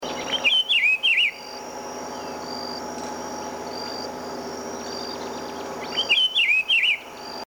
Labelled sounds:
Rufous-browed Peppershrike (Cyclarhis gujanensis)
- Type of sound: song
- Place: Satipo, Peru
- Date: 2004-06-10